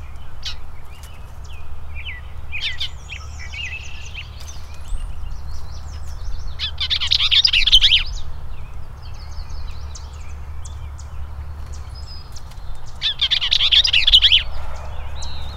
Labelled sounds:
Bell's Vireo (Vireo bellii)
- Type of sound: song